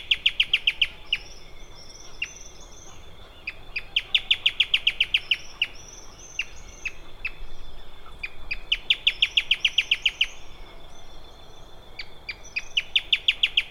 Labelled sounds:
Band-tailed Hornero (Furnarius figulus)
- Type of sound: dawn song